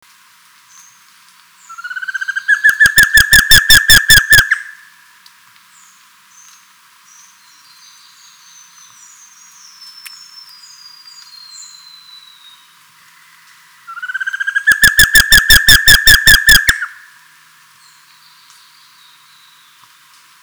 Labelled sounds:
Giant Antshrike (Batara cinerea)
- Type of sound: song
- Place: Telêmaco Borba, Paraná, Brazil
- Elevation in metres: 750
- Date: 2020-07-14 06:30
- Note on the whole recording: FCF 2864